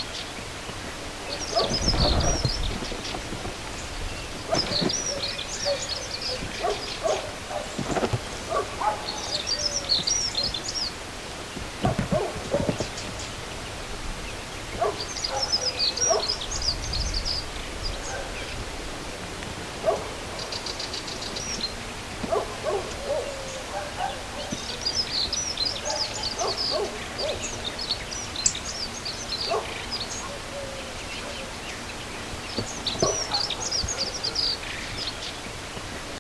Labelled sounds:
Dunnock (Prunella modularis)
- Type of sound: song